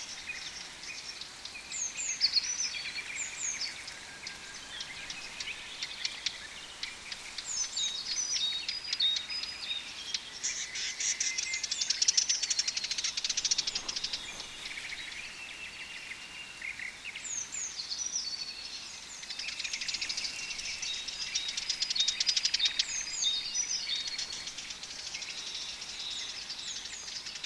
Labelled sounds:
Sardinian Warbler (Curruca melanocephala)